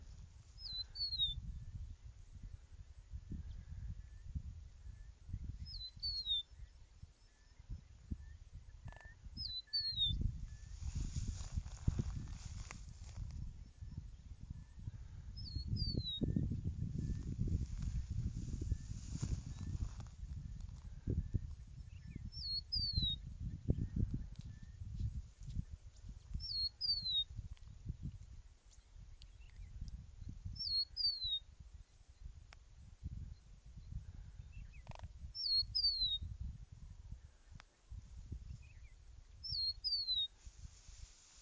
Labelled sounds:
Rufous-naped Lark (Mirafra africana)
- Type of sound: song
- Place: Florisbad Research Station, Soutpan, Free State, South Africa
- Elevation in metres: 1300
- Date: 2017-09-29 10:00